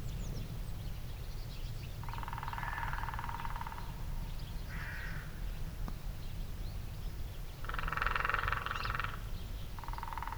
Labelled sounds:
Lesser Spotted Woodpecker (Dryobates minor)
- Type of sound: drumming
- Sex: female, male
- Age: adult
- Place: Uppsala, Uppsala län, Sweden
- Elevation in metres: 20
- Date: 2024-03-10 07:10
- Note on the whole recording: Male was sitting closer and his drumming was a little shorter than the female